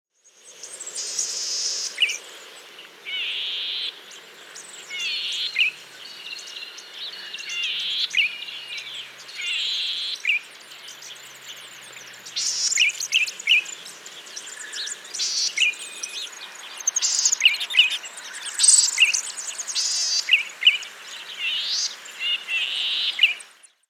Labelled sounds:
Golden-headed Cisticola (Cisticola exilis)
- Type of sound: call, song
- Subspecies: exilis
- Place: Pitt Town Lagoon, New South Wales, Australia
- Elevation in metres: 0
- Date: 2017-10-11 09:00